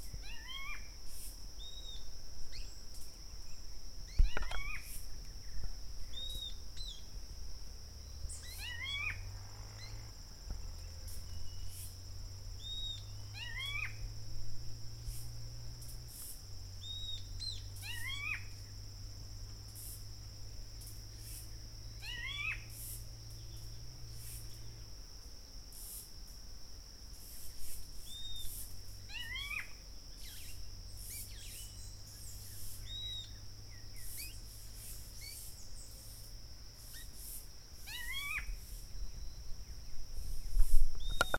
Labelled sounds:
Spectacled Thrush (Turdus nudigenis)
- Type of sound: call